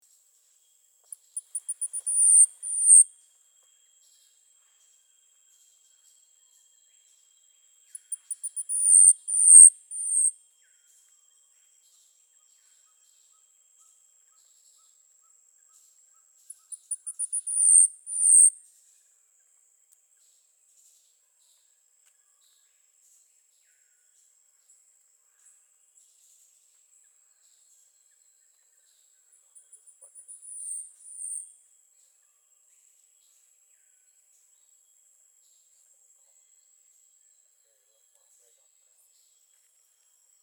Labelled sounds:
Pectoral Sparrow (Arremon taciturnus)
- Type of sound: song
- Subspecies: taciturnus
- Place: Cristalino Jungle Lodge, MT, Brazil
- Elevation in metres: 250
- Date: 2009-09-22 07:10